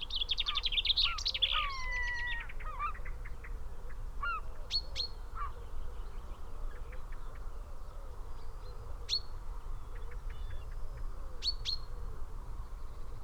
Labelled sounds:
Common Chaffinch (Fringilla coelebs)